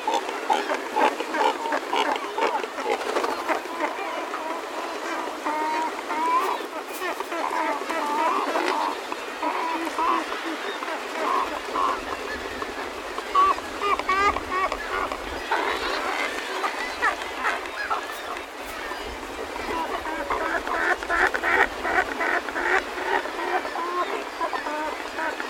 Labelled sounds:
European Shag (Gulosus aristotelis)
- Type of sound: call